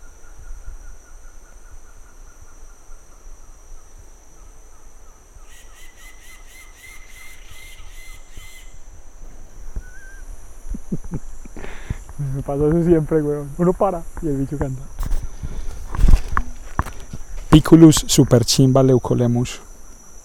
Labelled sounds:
White-throated Woodpecker (Piculus leucolaemus)
- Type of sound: song